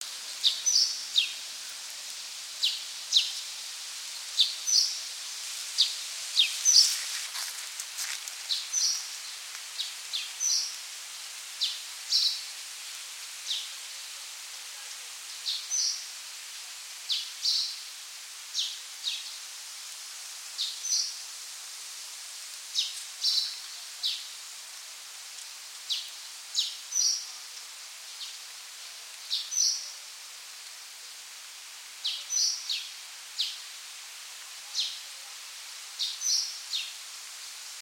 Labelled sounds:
Iago Sparrow (Passer iagoensis)
- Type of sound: call, song
- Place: Jardim Botanico, Santiago, Cape Verde
- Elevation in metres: 360
- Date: 2019-01-19 11:30